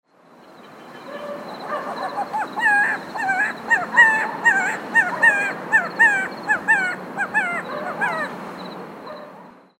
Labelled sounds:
Koepcke's Screech Owl (Megascops koepckeae)
- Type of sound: call
- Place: Hoya de Loja - Campus UTPL, Ecuador
- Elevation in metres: 2100
- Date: 2018-05-02 22:00
- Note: First documented records of Megascops koepckeae in Ecuador. Records made by Leonardo Ordóñez-Delgado, Juan Freile and Adrian Orihuela